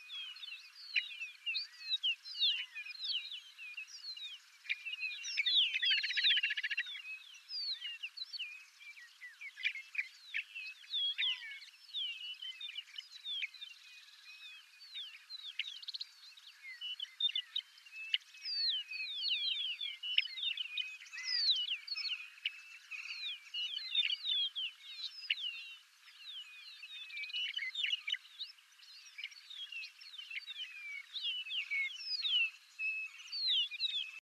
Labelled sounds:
Western Meadowlark (Sturnella neglecta)